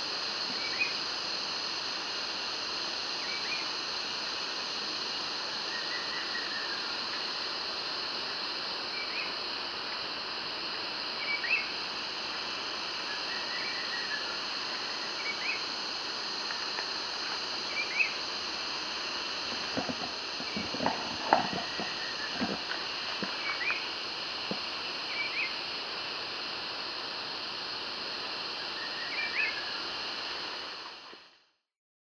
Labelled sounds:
Grey-breasted Wood Wren (Henicorhina leucophrys)
- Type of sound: call